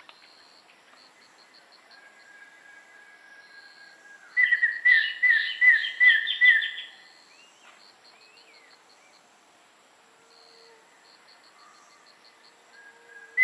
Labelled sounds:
Goeldi's Antbird (Percnostola goeldii)
- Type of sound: song